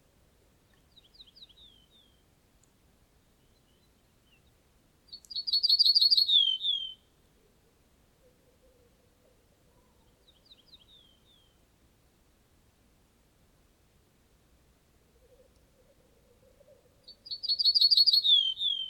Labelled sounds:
Ortolan Bunting (Emberiza hortulana)
- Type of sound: song